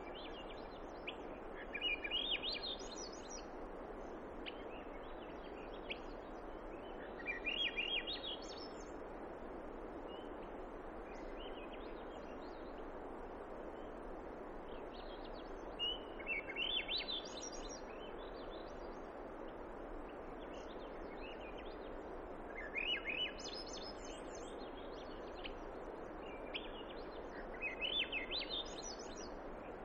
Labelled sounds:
Swainson's Thrush (Catharus ustulatus)
- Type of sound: song